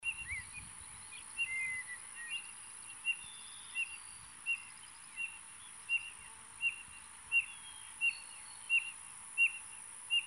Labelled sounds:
Spotted Nothura (Nothura maculosa)
- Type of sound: call
- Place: Santa Vitória, MG, Brazil
- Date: 2009-12-29 10:35